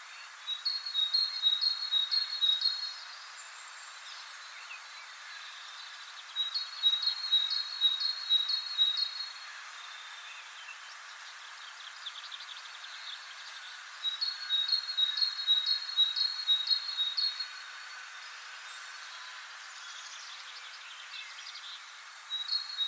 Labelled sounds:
Great Tit (Parus major)
- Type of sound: song